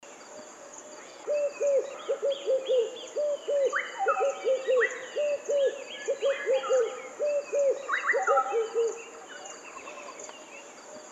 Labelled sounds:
Red-eyed Dove (Streptopelia semitorquata)
- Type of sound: song
- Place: Arabuko-Sokoke Forest, Kenya
- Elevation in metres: 60
- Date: 2018-12-05 07:00